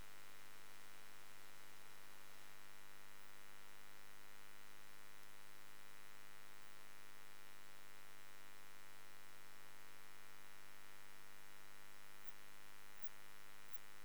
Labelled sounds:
Pink Bright Bush-cricket (Poecilimon roseoviridis)
- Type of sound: calling song